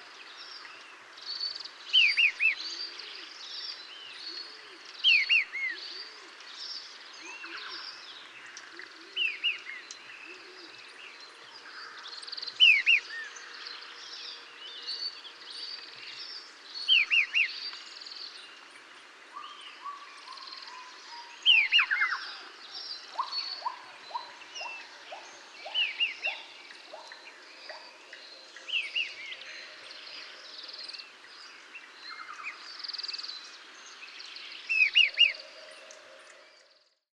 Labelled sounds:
Chilean Elaenia (Elaenia chilensis)
- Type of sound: song